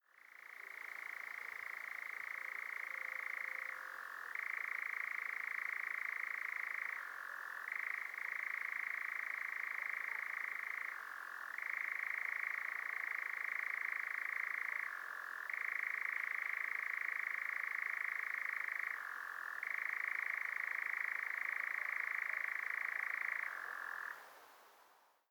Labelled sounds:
European Nightjar (Caprimulgus europaeus)
- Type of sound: song
- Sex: male
- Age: adult
- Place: Hel, Powiat pucki, Pomorskie, Poland
- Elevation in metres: 0
- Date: 2021-06-21 21:50
- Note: HPF 800 Hz, 12dB